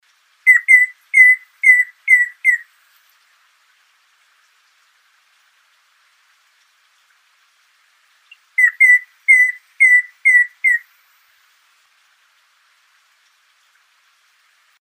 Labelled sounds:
Muisca Antpitta (Grallaria rufula)
- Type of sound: song
- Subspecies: cajamarcae
- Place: Cruz Conga, Celendín, Peru
- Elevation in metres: 3500
- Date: 2010-12-19